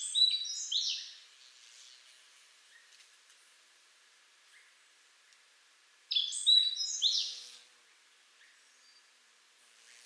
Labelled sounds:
Orange-billed Nightingale-Thrush (Catharus aurantiirostris)
- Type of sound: song